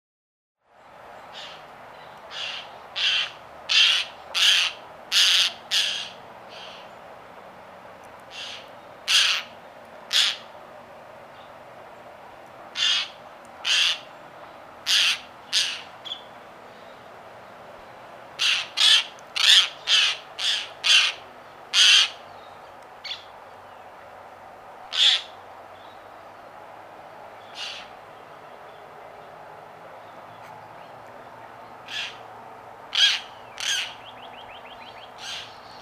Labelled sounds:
Roseate Tern (Sterna dougallii)
- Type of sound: flight call
- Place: Marathon, Monroe, Florida, United States
- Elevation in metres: 0
- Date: 2014-05-23 13:05
- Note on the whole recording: at least one calling from pair circling building where I presume they nest